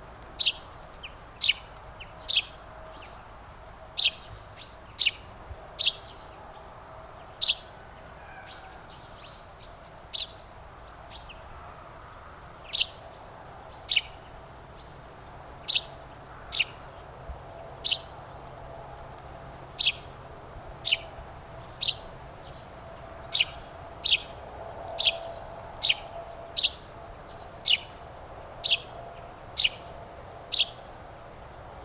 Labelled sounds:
Eurasian Tree Sparrow (Passer montanus)
- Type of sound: call